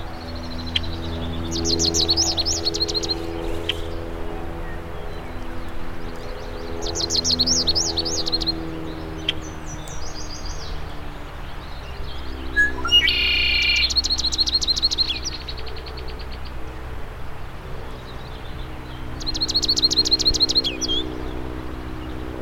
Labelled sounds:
American Goldfinch (Spinus tristis)
- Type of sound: song